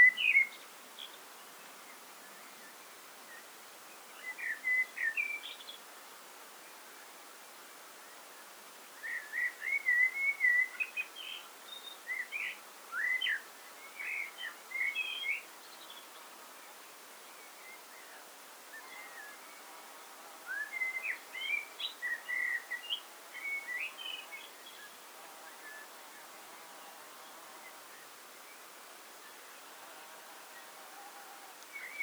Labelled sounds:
Common Blackbird (Turdus merula)
- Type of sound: song